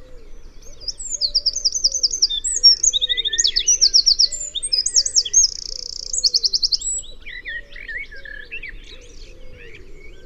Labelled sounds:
Eurasian Wren (Troglodytes troglodytes)
- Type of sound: song